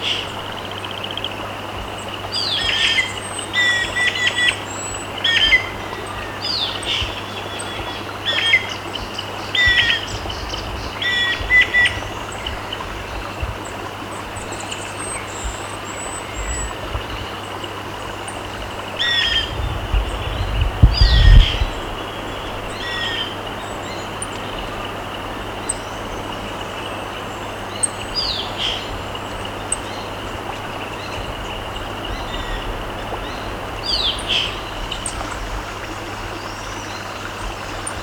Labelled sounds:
Southern Mountain Cacique (Cacicus chrysonotus)
- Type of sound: m asl) ? call